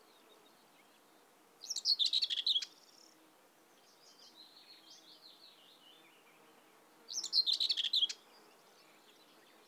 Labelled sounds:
Common Whitethroat (Curruca communis)
- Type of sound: song
- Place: Bessaparski Hills, Pazardzhik, Bulgaria
- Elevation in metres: 310
- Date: 2022-05-05 09:28